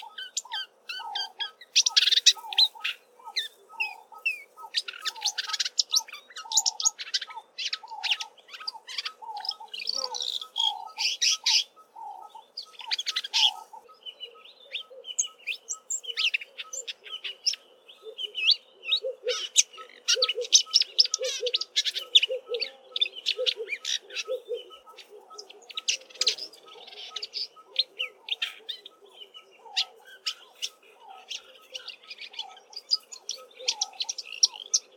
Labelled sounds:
Marsh Warbler (Acrocephalus palustris)